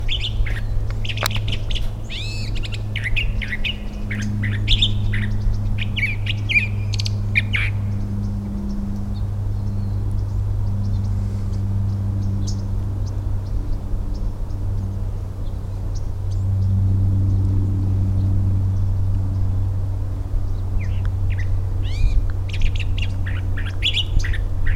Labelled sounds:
California Thrasher (Toxostoma redivivum)
- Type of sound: song
- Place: Rubio Canyon, Altadena, San Gabriel Mountains, Los Angeles County, California, United States
- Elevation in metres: 550
- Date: 2018-12-01 09:27
- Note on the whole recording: Recorded in chaparral on an east-facing slope in the Sun at a range of about 8 meters. A dog is also audible. There is also handling noise and saturation from the wind. Equipment: Sony PCM-M10 recorder. No external microphone. Edits: trimmed